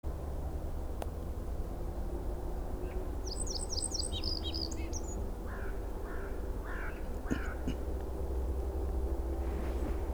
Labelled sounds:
Little Bunting (Emberiza pusilla)
- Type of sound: song
- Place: Surgutsky District, Khanty-Mansiyskiy avtonomnyy okrug, Russian Federation
- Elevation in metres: 60
- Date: 2018-05-29 05:00